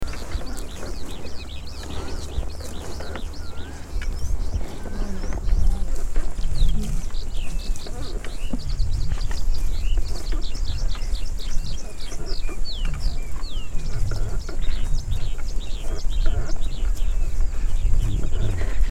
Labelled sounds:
Oriental Skylark (Alauda gulgula)
- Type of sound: song
- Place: Dibru-Saikhowa NP, Assam, India
- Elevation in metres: 160
- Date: 2012-04-16 08:00
- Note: Bird singing from high above shorter grassy plain - recording made from the back of an elephant and consists of two cuts pasted together (first cut ends at c.6 sec)